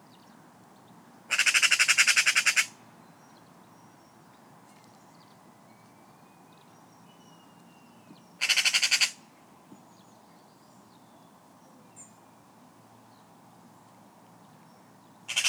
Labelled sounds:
Eurasian Magpie (Pica pica)
- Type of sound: call
- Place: near Hessay, York, England, United Kingdom
- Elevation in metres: 20
- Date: 2023-10-29 11:00
- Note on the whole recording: chatter call; unmodified recording